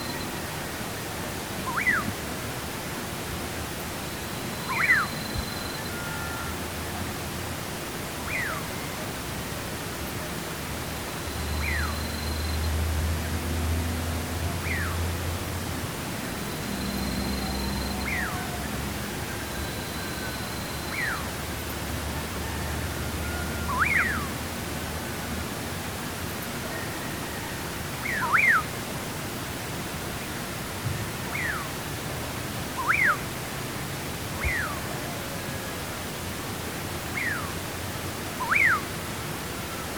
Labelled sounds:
Pauraque (Nyctidromus albicollis)
- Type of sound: song